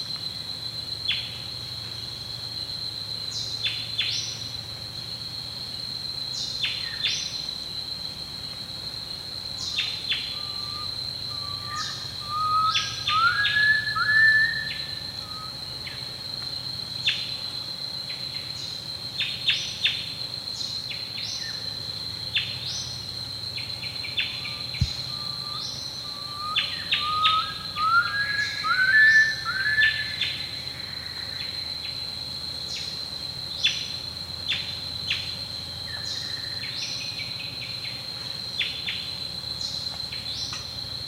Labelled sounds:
Band-tailed Guan (Penelope argyrotis)
- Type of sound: song